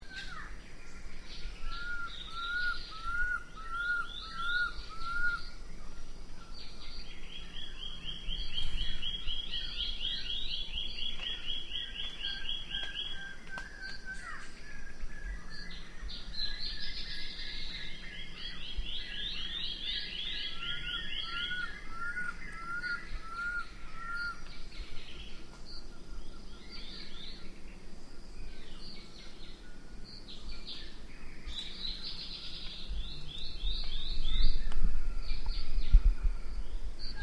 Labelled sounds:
Fasciated Antshrike (Cymbilaimus lineatus)
- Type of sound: song
- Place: Cristalino Jungle Lodge, MT, Brazil
- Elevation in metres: 260
- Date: 2011-09-22 06:22